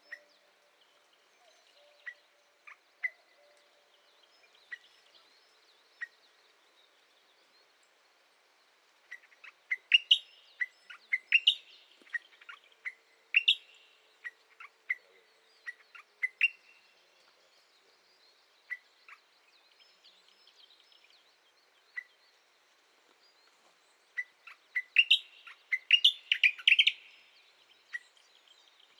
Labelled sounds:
Gray's Grasshopper Warbler (Helopsaltes fasciolatus)
- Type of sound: song